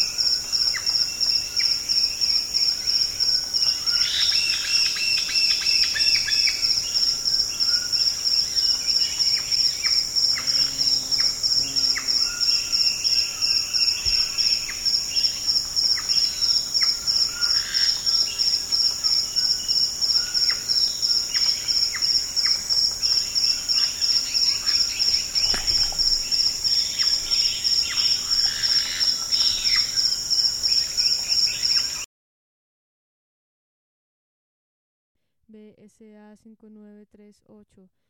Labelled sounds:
Black-headed Parrot (Pionites melanocephalus)